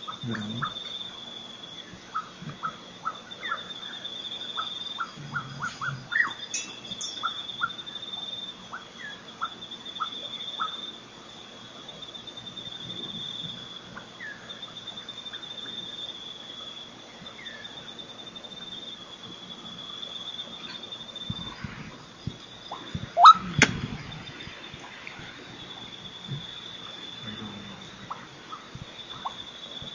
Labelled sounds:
Pauraque (Nyctidromus albicollis)
- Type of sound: calls? song?